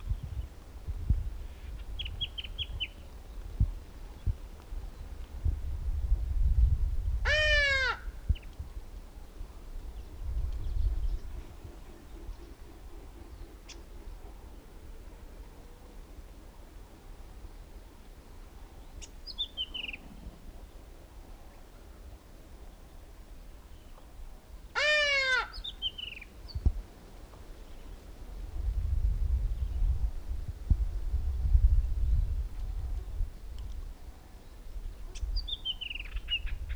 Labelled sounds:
Hadada Ibis (Bostrychia hagedash)
- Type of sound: alarm call